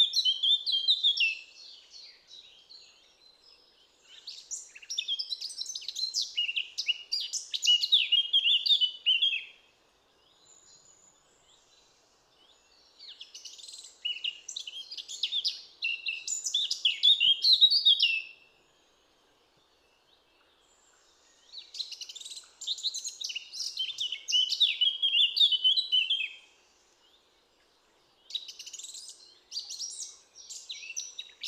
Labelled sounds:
Eurasian Blackcap (Sylvia atricapilla)